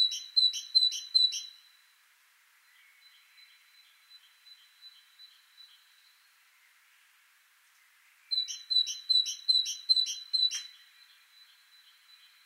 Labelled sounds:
Great Tit (Parus major)
- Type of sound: song